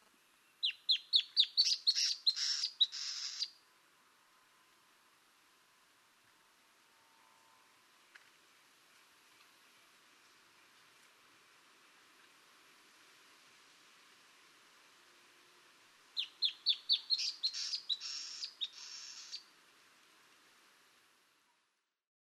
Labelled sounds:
East Andean Antbird (Drymophila caudata)
- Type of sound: song